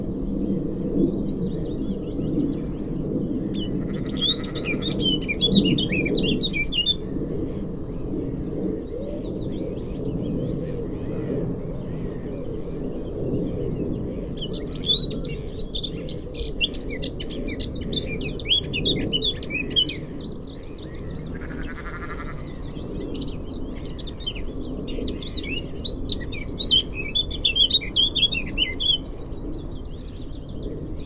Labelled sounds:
Eurasian Blackcap (Sylvia atricapilla)
- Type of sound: song
- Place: Tacumshin Lake (East End), County Wexford, Ireland
- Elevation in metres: 0
- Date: 2023-04-22 20:00